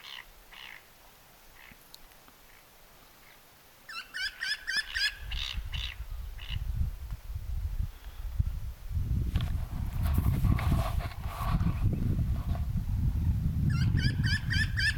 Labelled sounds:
Red-throated Wryneck (Jynx ruficollis)
- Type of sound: call